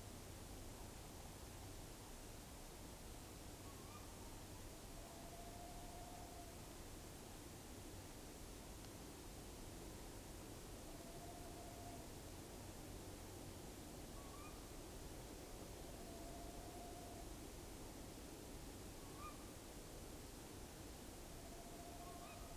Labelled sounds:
Tawny Owl (Strix aluco)